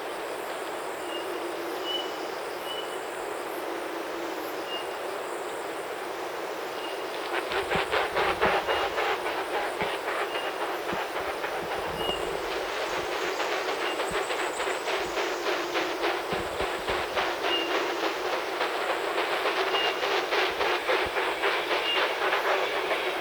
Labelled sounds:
Blyth's Hornbill (Rhyticeros plicatus)
- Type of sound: call
- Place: Kali Batu Putih, Halmahera, Indonesia
- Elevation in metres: 90
- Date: 1997-08-02